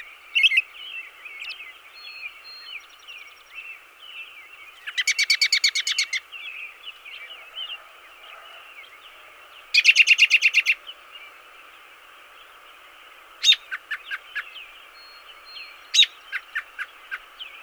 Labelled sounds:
American Robin (Turdus migratorius)